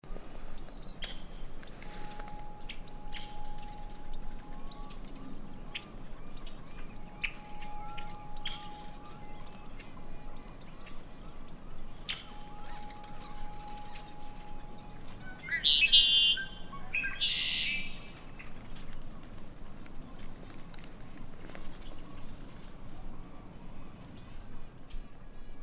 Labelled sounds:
Red-winged Blackbird (Agelaius phoeniceus)
- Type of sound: call, song
- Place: Rocky Point Bird Observatory, Metchosin, Vancouver Island, BC, Canada
- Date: 2012-09-24 07:33
- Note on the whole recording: quieter, higher check calls from adult female, louder check calls from adult male Recorded on a Marantz PMD661 recorder using a Sennheiser ME66 microphone